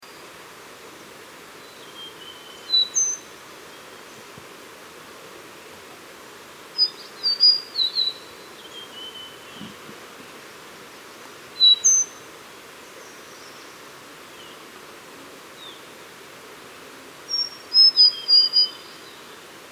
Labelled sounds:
Large-billed Leaf Warbler (Phylloscopus magnirostris)
- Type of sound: call, song
- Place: Eaglenest Pass, Eaglenest WLS, Arunachal Pradesh, India
- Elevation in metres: 2800
- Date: 2019-04-24 10:00